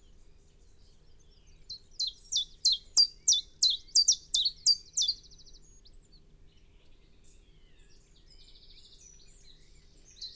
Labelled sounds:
Common Chiffchaff (Phylloscopus collybita)
- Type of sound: song